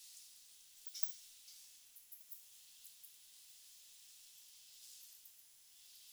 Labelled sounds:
Common Black Mastiff Bat (Molossus rufus)
- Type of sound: social call
- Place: Finca 63, Puntarenas Province, Costa Rica
- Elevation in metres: 30
- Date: 2023-06-02 15:00
- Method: roosting
- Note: Bats were on a building's ceiling. Recordings were made right underneath the area where bats were roosting. Species was confirmed by capturing bats as they exited the roost